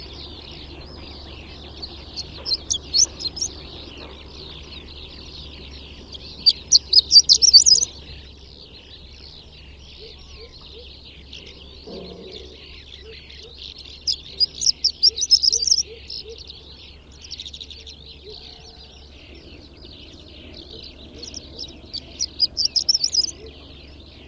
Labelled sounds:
Horned Lark (Eremophila alpestris)
- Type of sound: song
- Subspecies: khamensis
- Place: Aba Zangzuqiangzuzizhizhou, Sichuan Sheng, China
- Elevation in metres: 3400
- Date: 2016-06-09 07:30